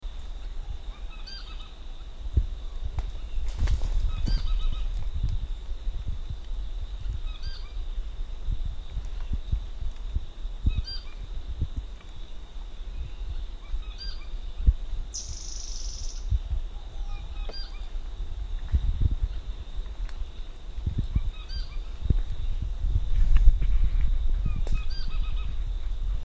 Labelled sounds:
Chestnut-breasted Chlorophonia (Chlorophonia pyrrhophrys)
- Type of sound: call?
- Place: ACP Abra Patricia-Alto Nieva, San Martín, Peru
- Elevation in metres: 2600
- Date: 2006-09-23 08:00
- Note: Id by Dan Lane